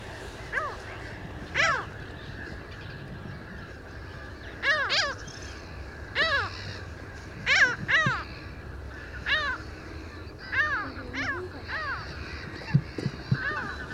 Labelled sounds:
Mediterranean Gull (Ichthyaetus melanocephalus)
- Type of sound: flight call
- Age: adult
- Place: Haastrecht, Krimpenerwaard, Zuid-Holland, Netherlands
- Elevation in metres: 0
- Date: 2021-05-01 09:25